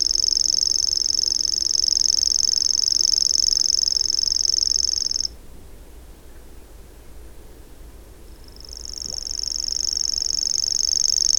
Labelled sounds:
Common Grasshopper Warbler (Locustella naevia)
- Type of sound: song